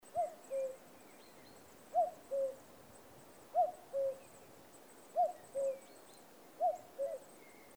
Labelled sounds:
Common Cuckoo (Cuculus canorus)
- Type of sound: song
- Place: Llandegla, Denbighshire, Wales, United Kingdom
- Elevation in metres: 340
- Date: 2015-04-28 20:00